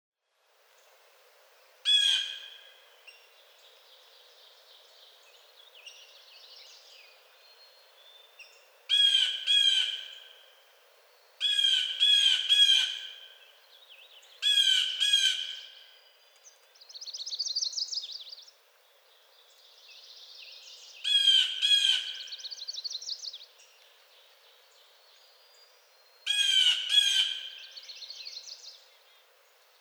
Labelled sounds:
Blue Jay (Cyanocitta cristata)
- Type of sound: call
- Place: Road 2182, Nicolet National Forest (north of Argonne), Wisconsin, United States
- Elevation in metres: 500
- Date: 2011-05-24 05:47